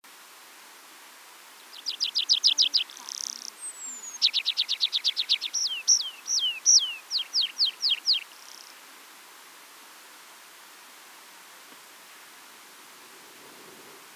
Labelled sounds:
Tree Pipit (Anthus trivialis)
- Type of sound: flight call, song
- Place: Gmina Lutowiska, Bieszczady County, Podkarpackie Voivodeship, Poland
- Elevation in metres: 1200
- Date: 2013-04-30 17:00
- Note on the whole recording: Beginning song in the flight, and after also in the flight in: 1:11.669 ; 2:15.619 ; 3:04.287 ; 4:27.606 Riverside shrubs (Alnus incana) and meadows in the beginning of mountain stream Highest habitat of species in this part of Carpathian Mountains - Bieszczady